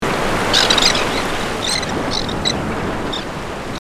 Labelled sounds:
Black Turnstone (Arenaria melanocephala)
- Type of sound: call
- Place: United States West Cliff Drive, Santa Cruz, Santa Cruz Co., California, United States
- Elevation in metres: 0
- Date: 2009-01-12 14:00